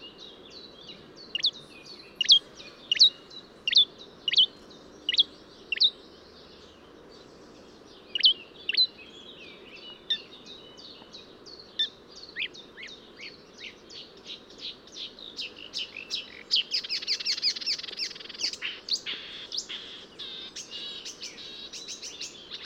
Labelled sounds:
Marsh Warbler (Acrocephalus palustris)
- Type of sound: song